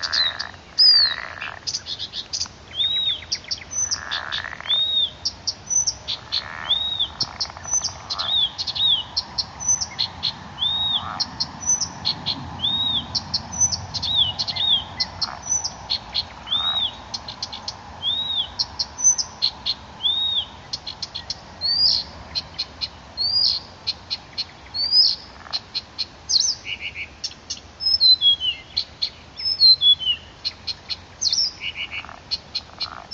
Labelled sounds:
Blyth's Reed Warbler (Acrocephalus dumetorum)
- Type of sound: song